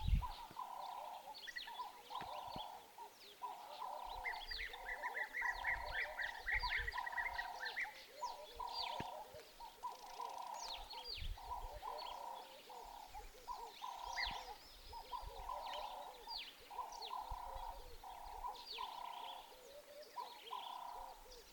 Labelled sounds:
Ring-necked Dove (Streptopelia capicola)
- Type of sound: call